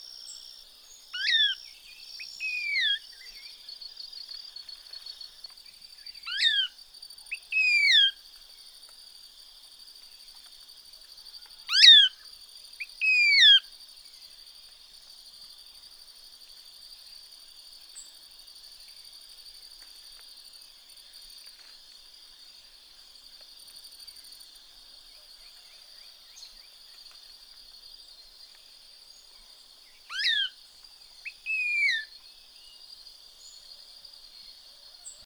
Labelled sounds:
Maranon Spinetail (Synallaxis maranonica)
- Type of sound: song